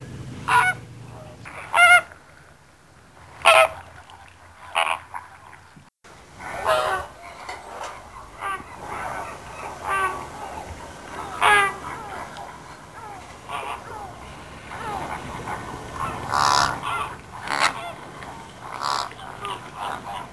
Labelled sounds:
Greater Flamingo (Phoenicopterus roseus)
- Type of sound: call
- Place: Orbetello lagoon, Orbetello, Italy
- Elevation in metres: 0
- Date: 2006-10-22